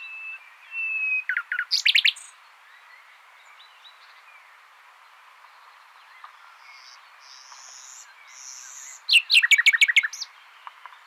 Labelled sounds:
Common Nightingale (Luscinia megarhynchos)
- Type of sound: song